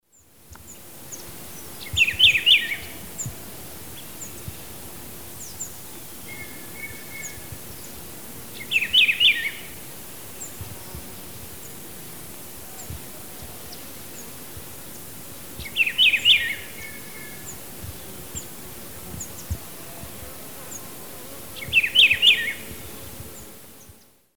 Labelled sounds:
Rufous-browed Peppershrike (Cyclarhis gujanensis)
- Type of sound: song
- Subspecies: contrerasi
- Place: Cajamarca: 3 km NNE of San José de Lourdes, Peru
- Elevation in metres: 1780